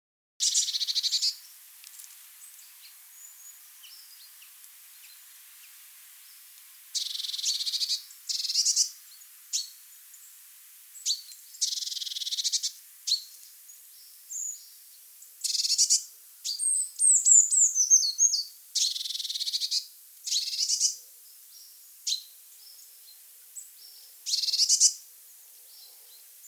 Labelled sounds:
Eurasian Blue Tit (Cyanistes caeruleus)
- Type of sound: call, song
- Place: Egelsee (near Hofstetten), Landsberg/Lech, Oberbayern, Bayern, Germany
- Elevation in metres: 650
- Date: 2014-09-19 09:57
- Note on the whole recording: little song strophes and different social calls in a group of 5 Blue Tits in autumn